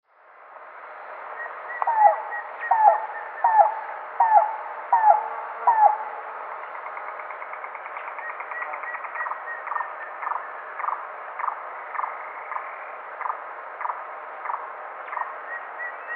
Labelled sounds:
Pearly-breasted Cuckoo (Coccyzus euleri)
- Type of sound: song
- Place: Santa Ines, San Rafael, Itapua, Paraguay
- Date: 2001-11-25